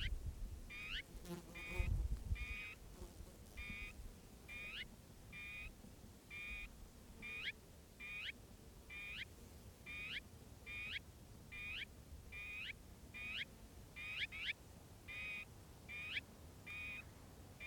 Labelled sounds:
Common Whitethroat (Curruca communis)